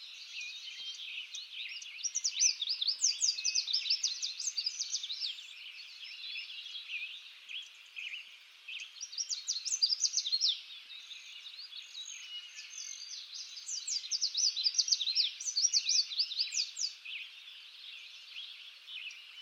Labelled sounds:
Red-faced Warbler (Cardellina rubrifrons)